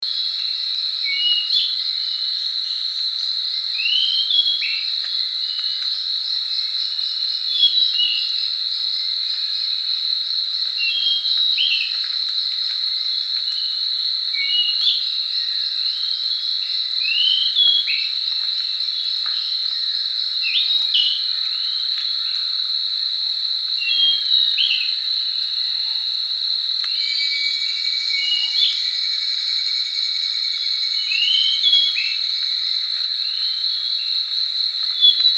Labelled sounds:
Ryukyu Flycatcher (Ficedula owstoni)
- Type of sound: song
- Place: Yuwandake area, Amami Island, Japan
- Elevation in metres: 550
- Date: 2013-06-16 05:18
- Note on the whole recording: Natural song, deciduous forest. Almost certainly the same individual as on XC156004, XC156005, XC156006. presumably a male. Sometimes split as Ryukyu (Owston's) Flycatcher Ficedula owstoni